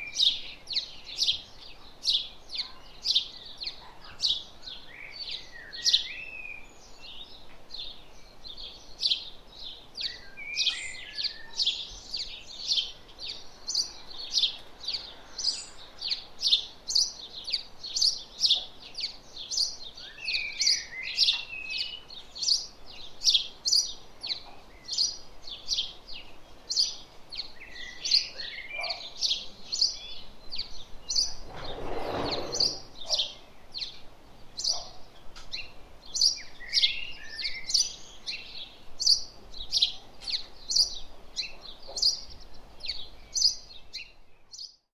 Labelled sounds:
House Sparrow (Passer domesticus)
- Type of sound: song